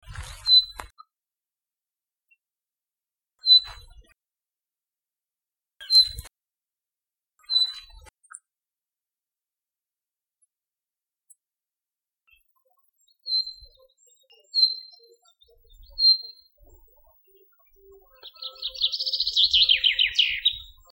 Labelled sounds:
Common Chaffinch (Fringilla coelebs)
- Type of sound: call, song, contact calls and song of a male
- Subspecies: coelebs
- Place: Uludag, Turkey
- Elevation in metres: 2100
- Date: 2007-05-05